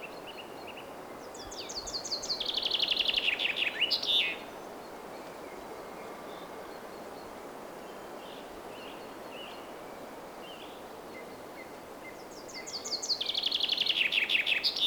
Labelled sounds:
Common Chaffinch (Fringilla coelebs)
- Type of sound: song